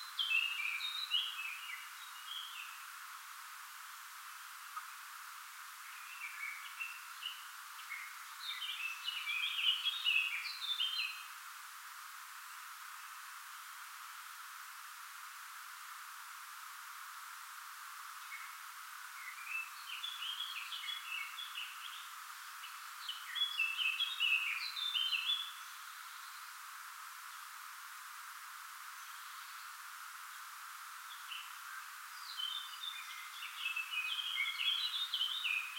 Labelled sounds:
Eurasian Blackcap (Sylvia atricapilla)
- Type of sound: song